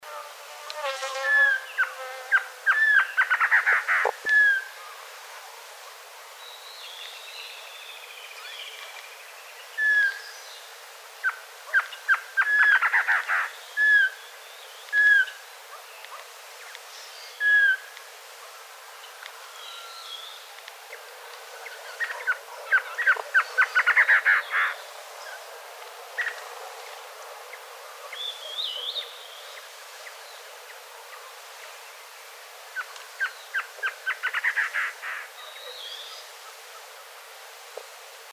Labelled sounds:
Silvery-cheeked Antshrike (Sakesphorus cristatus)
- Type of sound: song
- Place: Boa Nova, BA - dry forest, Brazil
- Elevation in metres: 650
- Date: 2004-09-15 00:00